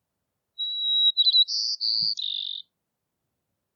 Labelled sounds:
White-crowned Sparrow (Zonotrichia leucophrys)
- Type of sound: song
- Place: Toolik Field Station, North Slope, Alaska, United States
- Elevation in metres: 750
- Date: 2020-05-31 08:00